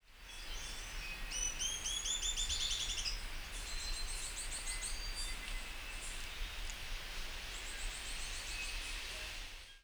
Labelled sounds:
Barred Becard (Pachyramphus versicolor)
- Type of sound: song
- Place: Santa Elena Reserve, Guanacaste, Costa Rica
- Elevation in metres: 1700
- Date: 2013-05-28 15:00
- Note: greenish bird, appeared to be a female